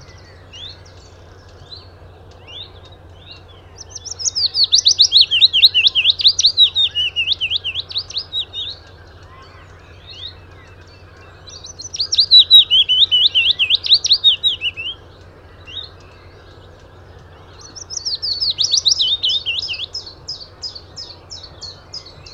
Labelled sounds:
Willow Warbler (Phylloscopus trochilus)
- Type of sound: song